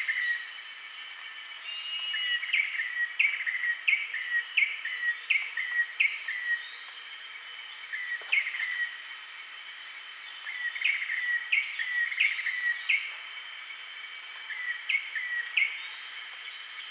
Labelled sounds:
Rufous-tailed Tailorbird (Orthotomus sericeus)
- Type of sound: song